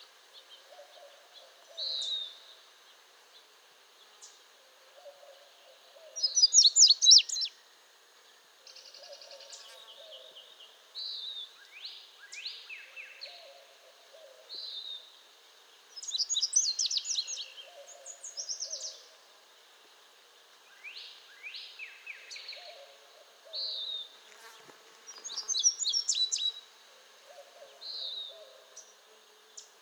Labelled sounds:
Indigo Bunting (Passerina cyanea)
- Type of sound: song